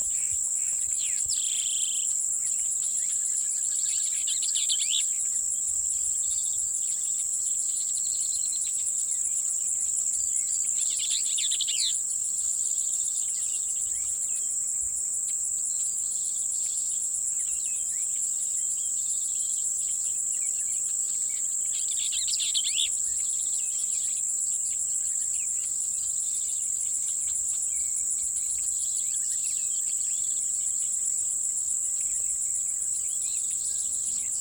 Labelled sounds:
Bell's Vireo (Vireo bellii)
- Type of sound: song